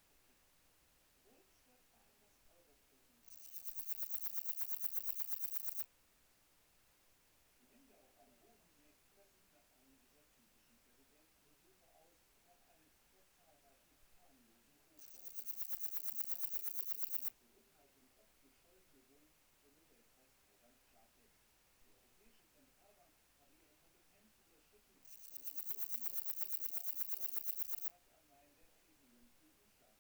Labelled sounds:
Chelmos Greek Bush-cricket (Parnassiana chelmos)
- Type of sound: calling song